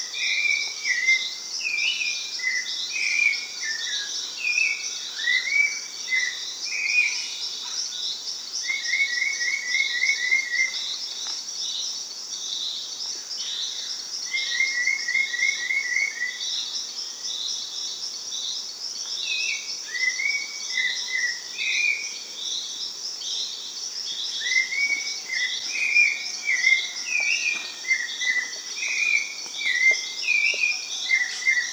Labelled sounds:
Hauxwell's Thrush (Turdus hauxwelli)
- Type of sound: song